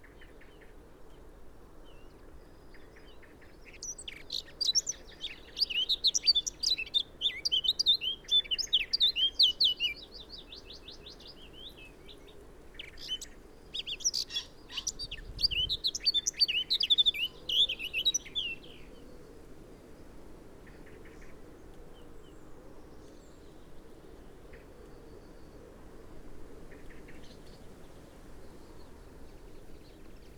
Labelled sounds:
Willow Warbler (Phylloscopus trochilus)
- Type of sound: song